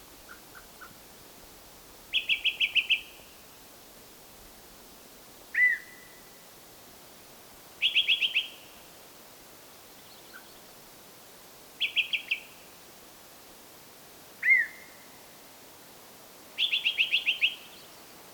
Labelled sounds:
Yellow-breasted Chat (Icteria virens)
- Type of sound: call, song
- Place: Bear Canyon, Pryor Mountains, Carbon County, Montana, United States
- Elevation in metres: 1600
- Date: 2017-05-20 13:17